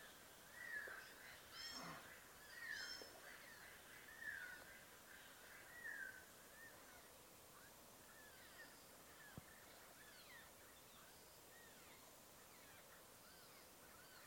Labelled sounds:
Capuchin Babbler (Turdoides atripennis)
- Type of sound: call